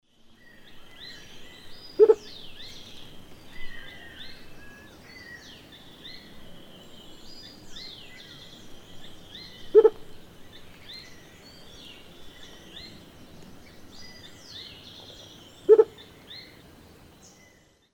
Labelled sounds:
Andean Motmot (Momotus aequatorialis)
- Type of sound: song
- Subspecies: aequatorialis
- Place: Napo: 'Cabañas San Isidro', 1-2 km SW Cosanga, Ecuador
- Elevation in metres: 2050